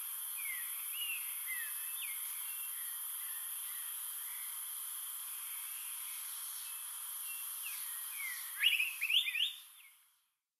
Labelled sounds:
Helmeted Manakin (Antilophia galeata)
- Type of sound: song